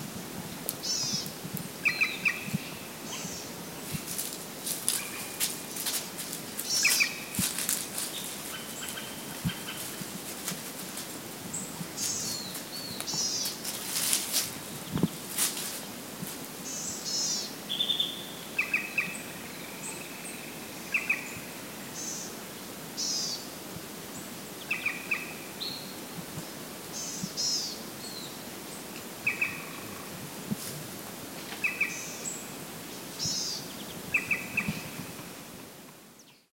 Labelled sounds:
White-browed Gnatcatcher (Polioptila bilineata)
- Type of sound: call